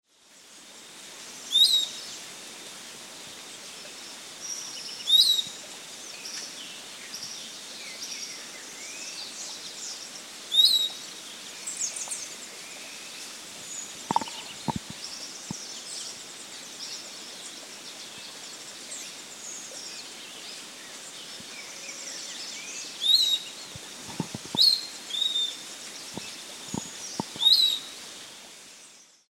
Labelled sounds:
Piratic Flycatcher (Legatus leucophaius)
- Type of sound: song
- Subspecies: leucophaius
- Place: Palanda, Zamora Chinchipe, Ecuador
- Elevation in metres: 1400
- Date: 2016-02-22 08:30